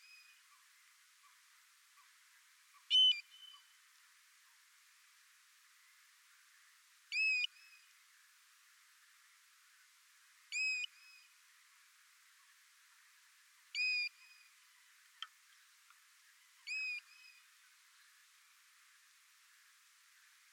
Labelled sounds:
European Golden Plover (Pluvialis apricaria)
- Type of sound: call